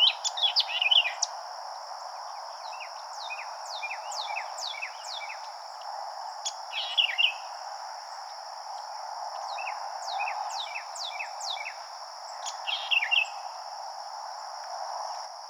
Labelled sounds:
White-eyed Vireo (Vireo griseus)
- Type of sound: song